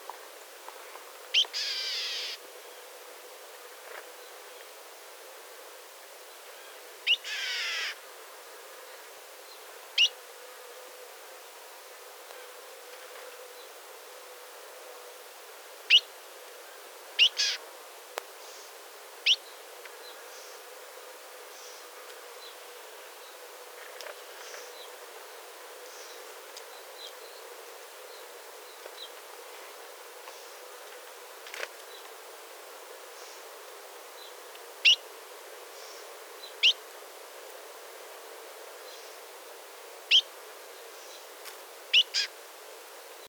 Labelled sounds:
Black-capped Gnatcatcher (Polioptila nigriceps)
- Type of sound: call
- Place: Montosa Canyon, Santa Cruz Co., Arizona, United States
- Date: 2009-01-02 10:35
- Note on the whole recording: natural calls from a female bird